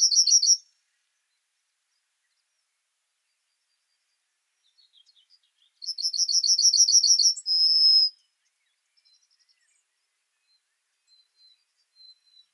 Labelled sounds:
Yellowhammer (Emberiza citrinella)
- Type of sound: song